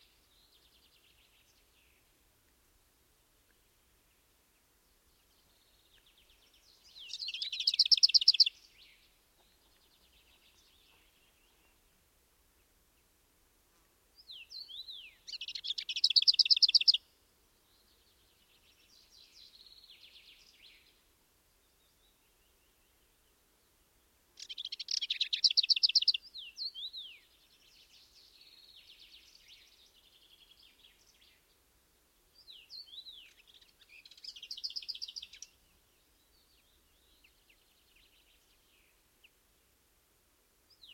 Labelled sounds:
Lesser Whitethroat (Curruca curruca)
- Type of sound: song